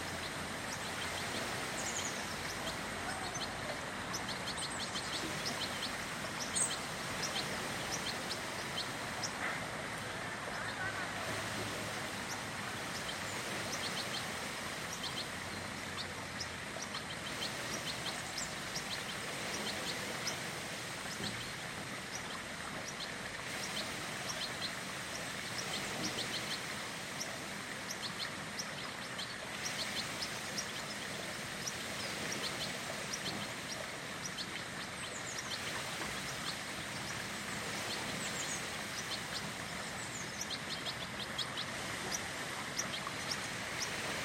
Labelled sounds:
European Goldfinch (Carduelis carduelis)
- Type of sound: call